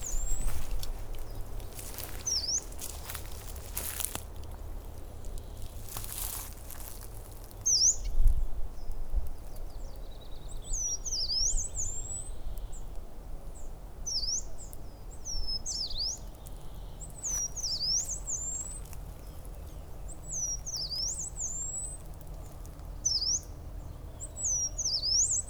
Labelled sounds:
Yellow-browed Warbler (Phylloscopus inornatus)